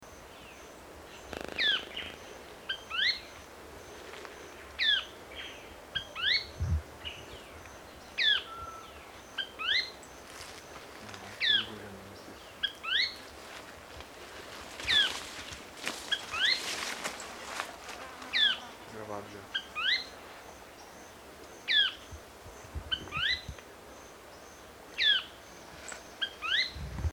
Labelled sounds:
Plain-crowned Spinetail (Synallaxis gujanensis)
- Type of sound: song
- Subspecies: inornata
- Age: adult
- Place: Pimenteiras do Oeste, Rondônia, Brazil
- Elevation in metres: 170
- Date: 2020-11-08 09:00